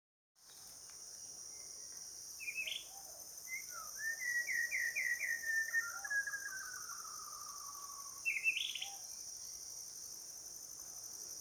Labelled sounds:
White-browed Shama (Copsychus luzoniensis)
- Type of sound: song
- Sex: male
- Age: adult
- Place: Real, Quezon, Calabarzon, Philippines
- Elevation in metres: 700
- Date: 2021-07-04 07:00